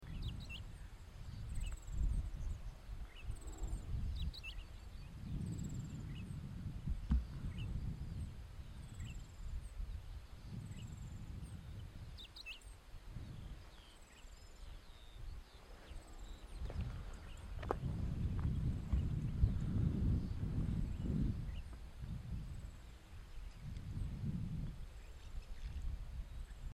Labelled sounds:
Stubble Quail (Coturnix pectoralis)
- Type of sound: call
- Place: Point Wilson, Victoria, Australia
- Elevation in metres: 0
- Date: 2013-12-24 09:00
- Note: This recording was made in grass land by a dirt road. (This call was originally uploaded as a mystery but was identified as a Stubble Quail by several Xeno Canto contributors.)